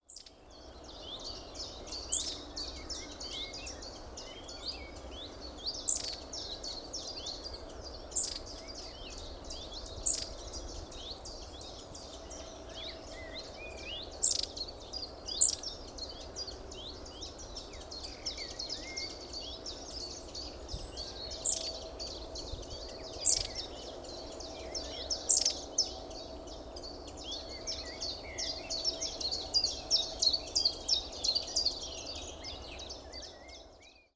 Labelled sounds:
Long-tailed Tit (Aegithalos caudatus)
- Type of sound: call
- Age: adult
- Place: Tancarville, Seine-Maritime, Normandie, France
- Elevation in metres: 0
- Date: 2020-04-02 11:00
- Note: Recorded with homemade Stereo Ambient Sampling System